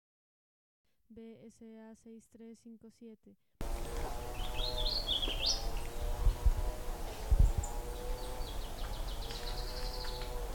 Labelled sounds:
Brown-capped Vireo (Vireo leucophrys)